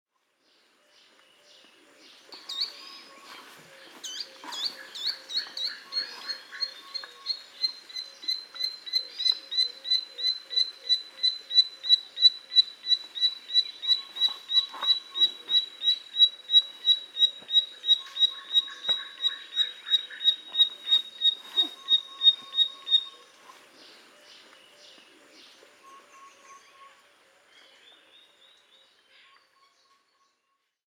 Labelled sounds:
Olive-green Camaroptera (Camaroptera chloronota)
- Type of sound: song
- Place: Kakum NP, Ghana
- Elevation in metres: 140
- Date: 2017-11-06 10:46